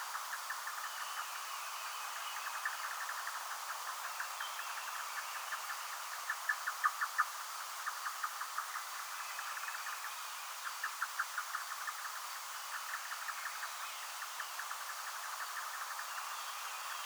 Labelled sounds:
Grey Nightjar (Caprimulgus jotaka)
- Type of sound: song